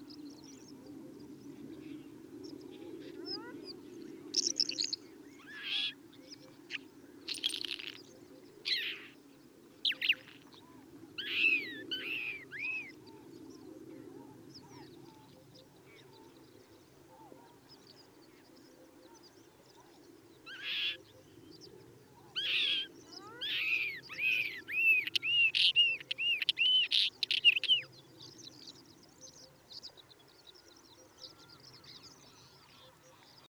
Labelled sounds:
Isabelline Wheatear (Oenanthe isabellina)
- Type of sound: song